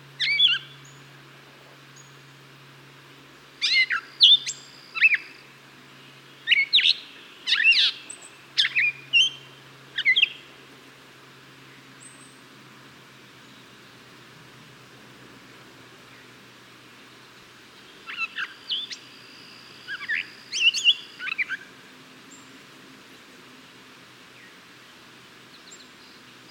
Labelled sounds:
Grey Catbird (Dumetella carolinensis)